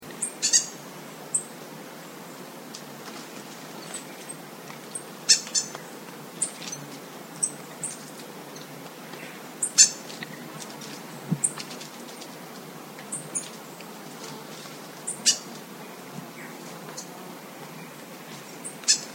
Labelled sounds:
Black-eared Hemispingus (Sphenopsis melanotis)
- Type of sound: call, contact calls
- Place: Old rd Cochabamba - V. Tunari, Camp 4; Carrasco NP, Cochabamba 1000 -, Bolivia
- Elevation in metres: 1500
- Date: 1996-08-24 10:14